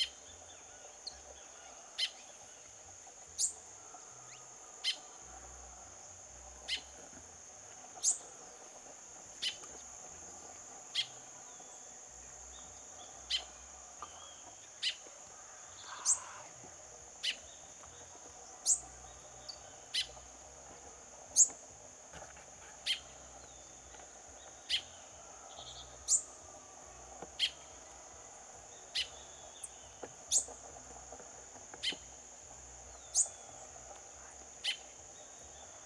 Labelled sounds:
Lemon-rumped Tanager (Ramphocelus icteronotus)
- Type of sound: call